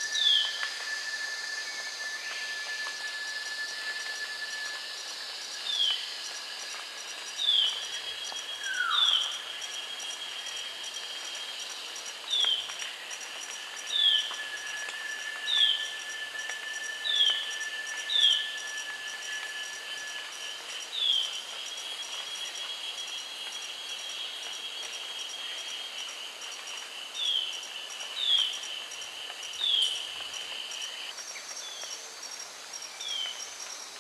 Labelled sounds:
Alagoas Antwren (Myrmotherula snowi)
- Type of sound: song